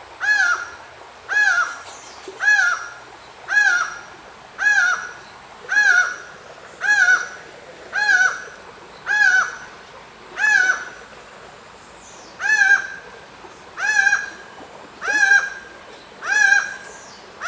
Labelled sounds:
Laughing Falcon (Herpetotheres cachinnans)
- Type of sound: call